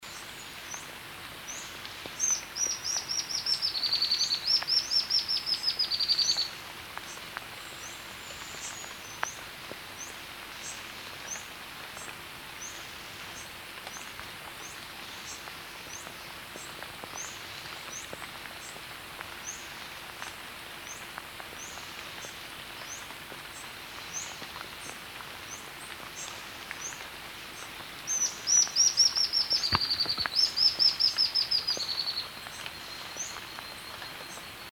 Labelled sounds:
White-browed Spinetail (Hellmayrea gularis)
- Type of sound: song
- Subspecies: gularis
- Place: Zamora-Chinchipe: camp on Ventanilla-Christopher Parson trail, Reserva Tapichalaca, Ecuador
- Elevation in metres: 2650
- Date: 2005-09-09 06:05